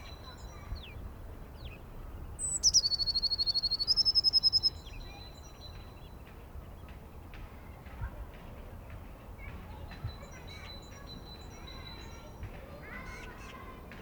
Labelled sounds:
Eurasian Blue Tit (Cyanistes caeruleus)
- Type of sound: song